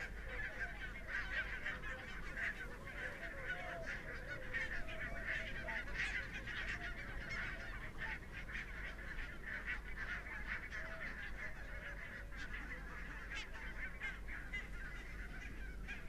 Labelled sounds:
Barnacle Goose (Branta leucopsis)